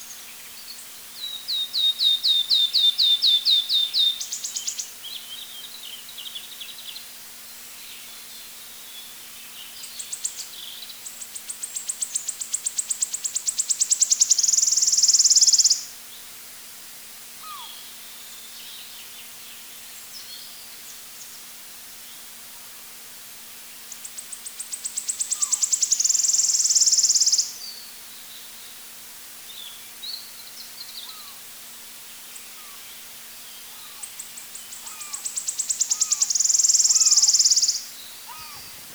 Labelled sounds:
Wood Warbler (Phylloscopus sibilatrix)
- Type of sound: alternate song and song